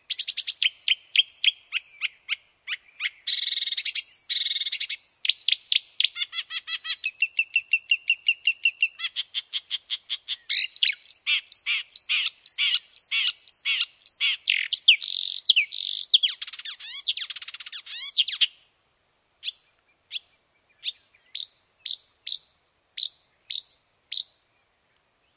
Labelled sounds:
Marsh Warbler (Acrocephalus palustris)